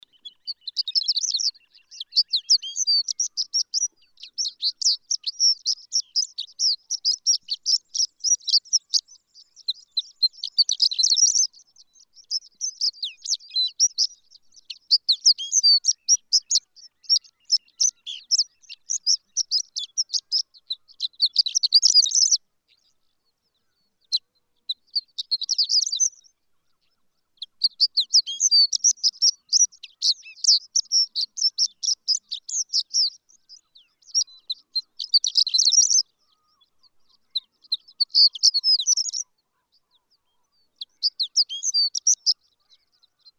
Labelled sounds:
Horned Lark (Eremophila alpestris)
- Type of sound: song
- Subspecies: brandti
- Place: Telmen Nuur, Mongolia
- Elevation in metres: 2170
- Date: 2013-05-25 21:53